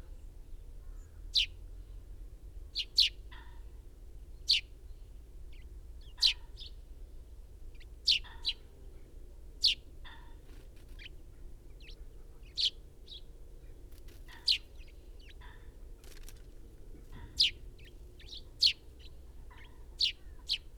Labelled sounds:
Eurasian Tree Sparrow (Passer montanus)
- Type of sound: call